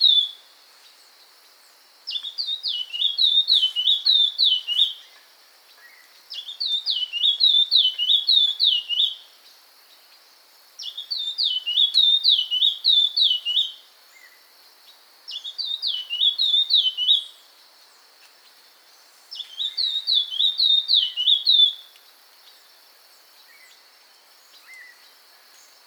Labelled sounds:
Olivaceous Greenlet (Hylophilus olivaceus)
- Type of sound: song